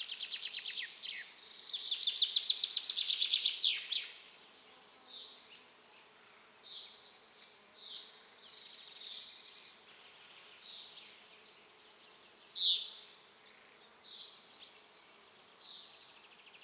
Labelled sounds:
Common Chaffinch (Fringilla coelebs)
- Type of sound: call